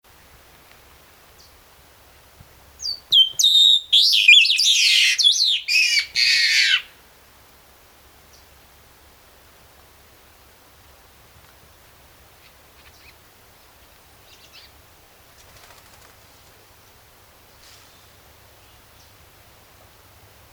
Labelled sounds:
Long-tailed Meadowlark (Leistes loyca)
- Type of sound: song
- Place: Estancia la Ascensión, Lago Buenos Aires, Santa Cruz, Argentina
- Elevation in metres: 220
- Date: 2018-03-20 08:00
- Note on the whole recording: About 10ft away in a bush with another individual a few feet away in the same bush. Was countersinging with numerous other nearby individuals